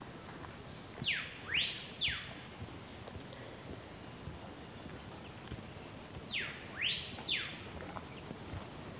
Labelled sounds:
Olive Whistler (Pachycephala olivacea)
- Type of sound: song
- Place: Cotter River, Australian Capital Territory, Australia
- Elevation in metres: 800
- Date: 2020-12-05 09:58